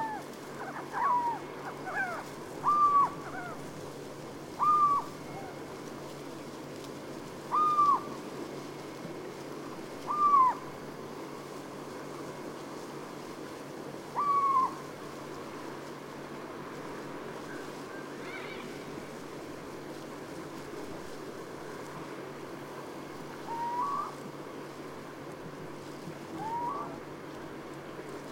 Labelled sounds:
Little Owl (Athene noctua)